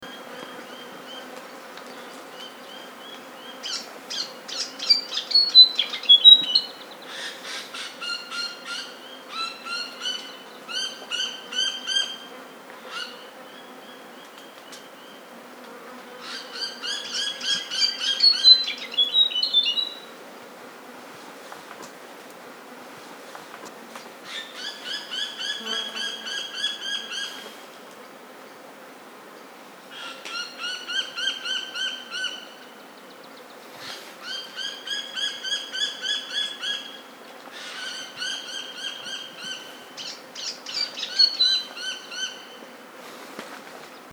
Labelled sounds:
Dimorphic Fantail (Rhipidura brachyrhyncha)
- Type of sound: call, song
- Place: Papua Barat, nr top of Baliem Valley, Lake Habbema trek, Indonesia
- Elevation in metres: 3300
- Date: 2013-07-22 08:46
- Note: Possibly the same individual as XC167204